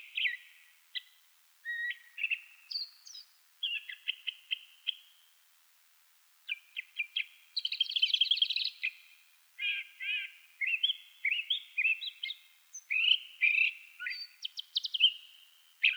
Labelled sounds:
Crissal Thrasher (Toxostoma crissale)
- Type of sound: song